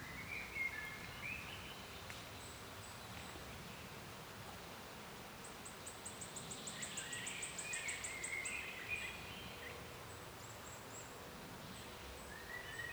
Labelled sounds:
Wood Warbler (Phylloscopus sibilatrix)
- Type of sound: song